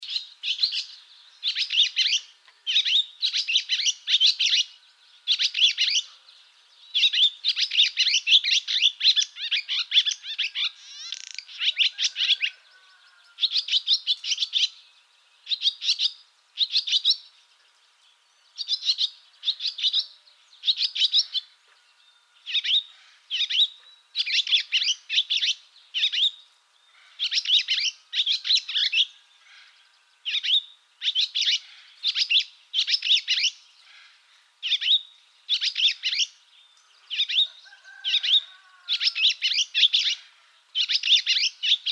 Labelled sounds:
Barn Swallow (Hirundo rustica)
- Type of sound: song
- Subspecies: erythrogaster
- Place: Divisadero, Barranca del Cobre, Chihuahua, Mexico
- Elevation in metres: 2200
- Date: 2013-08-12 05:13